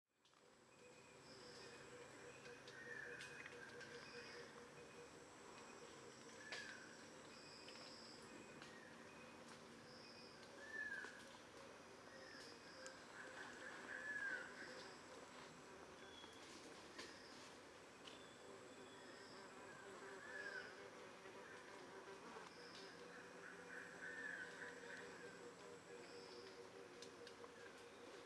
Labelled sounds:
Capuchin Babbler (Turdoides atripennis)
- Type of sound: song
- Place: Kalakpa Forest, Ghana
- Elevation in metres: 70
- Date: 2017-11-15 07:54